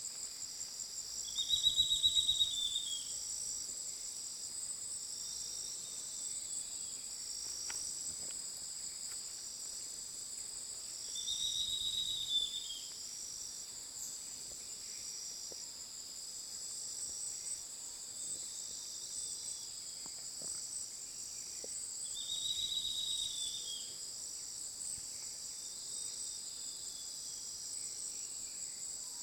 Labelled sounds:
Ferruginous-backed Antbird (Myrmoderus ferrugineus)